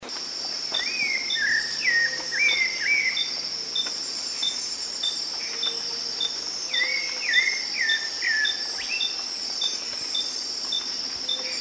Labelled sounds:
Pale-breasted Thrush (Turdus leucomelas)
- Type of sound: song
- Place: Altos, Piaui, Brazil
- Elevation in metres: 220
- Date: 1998-03-08 05:38